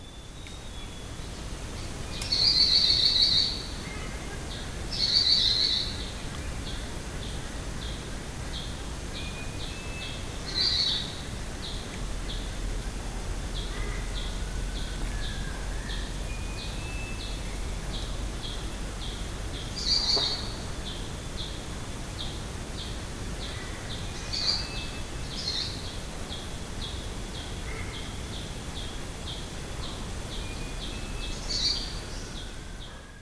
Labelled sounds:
Red-bellied Paradise Flycatcher (Terpsiphone rufiventer)
- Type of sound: song
- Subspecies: somereni
- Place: Mabira Forest Reserve (The Rain Forest Lodge), Buikwe district, Uganda
- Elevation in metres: 1300
- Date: 2013-06-16 10:45
- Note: Presumably ssp. somereni in this location (S & W Uganda)